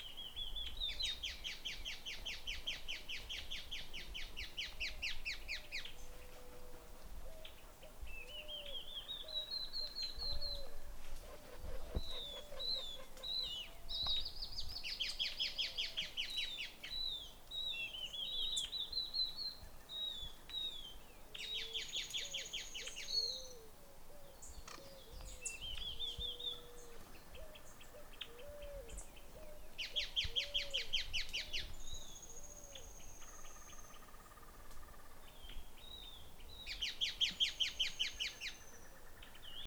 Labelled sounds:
Fuscous Flycatcher (Cnemotriccus fuscatus)
- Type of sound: song